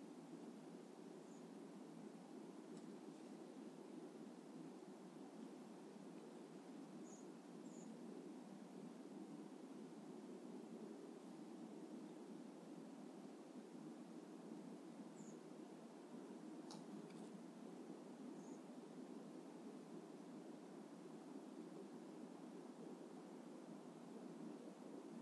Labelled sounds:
Redwing (Turdus iliacus)
- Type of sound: call